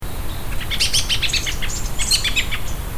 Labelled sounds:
American Robin (Turdus migratorius)
- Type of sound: call
- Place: UBC campus, north shore, Vancouver, BC, Canada
- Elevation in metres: 50
- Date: 2009-07-27 6:15